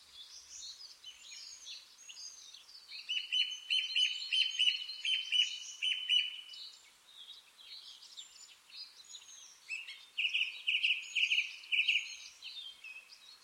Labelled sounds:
Song Thrush (Turdus philomelos)
- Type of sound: song